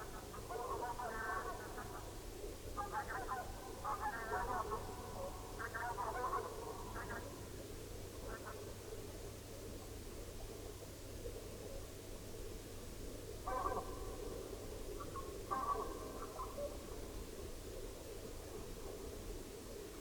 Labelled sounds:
Taiga Bean Goose (Anser fabalis)